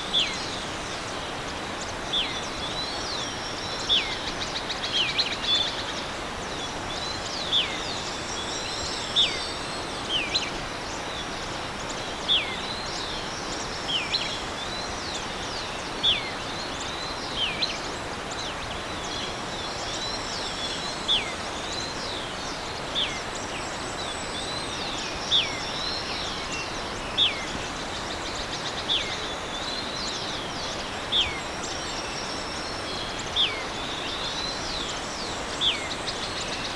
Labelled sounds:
Euler's Flycatcher (Lathrotriccus euleri)
- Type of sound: dawnsong